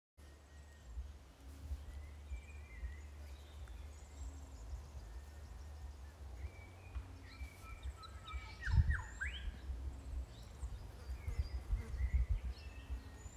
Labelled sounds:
Grey Shrikethrush (Colluricincla harmonica)
- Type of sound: song
- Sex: male
- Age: adult
- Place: Newstead, Mount Alexander Shire, Victoria, Australia
- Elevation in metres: 220
- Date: 2023-11-10 18:00